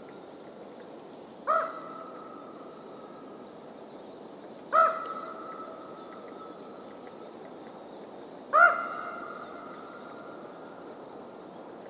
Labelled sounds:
Northern Raven (Corvus corax)